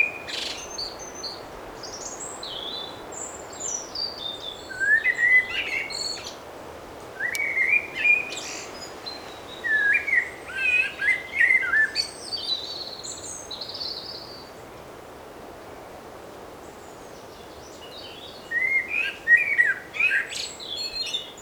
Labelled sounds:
Common Blackbird (Turdus merula)
- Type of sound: song